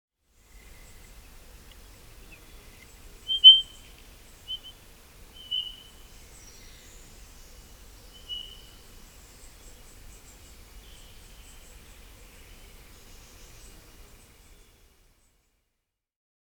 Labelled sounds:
Spotted Pardalote (Pardalotus punctatus)
- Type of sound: call
- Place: Mount Royal National Park, New South Wales, Australia
- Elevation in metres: 850
- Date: 2019-07-27 09:30